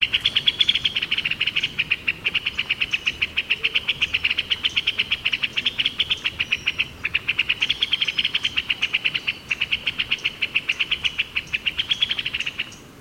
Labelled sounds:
Puff-throated Bulbul (Alophoixus pallidus)
- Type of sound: call
- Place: Doi Ang Khang, North Western Thailand, Thailand
- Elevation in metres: 1400
- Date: 2011-12-04 07:00